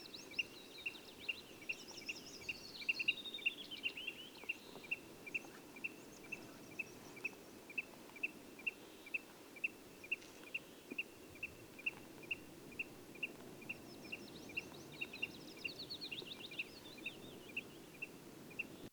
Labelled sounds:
Wood Sandpiper (Tringa glareola)
- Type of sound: song